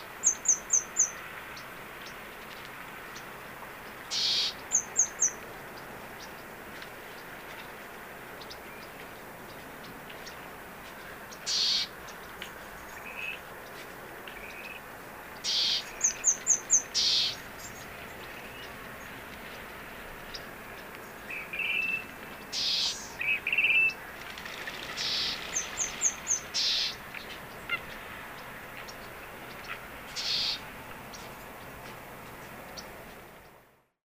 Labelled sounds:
Black-tailed Gnatcatcher (Polioptila melanura)
- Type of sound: song